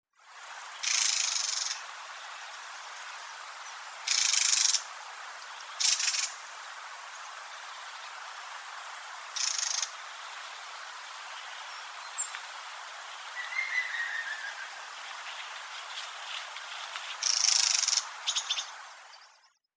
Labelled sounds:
Mistle Thrush (Turdus viscivorus)
- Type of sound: Alarm call
- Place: Wanstead Park, Greater London, United Kingdom
- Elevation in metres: 10
- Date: 2010-11-06 10:00